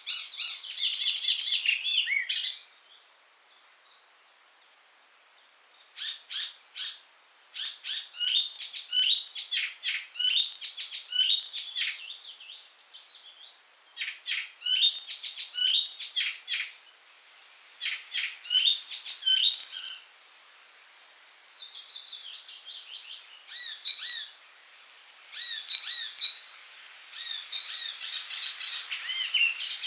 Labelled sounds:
Icterine Warbler (Hippolais icterina)